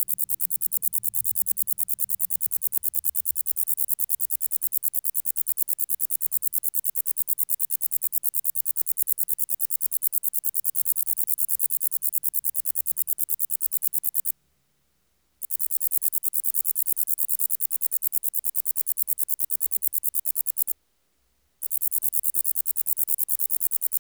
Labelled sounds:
Croatian Meadow Bush-cricket (Bicolorana kraussi)
- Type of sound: calling song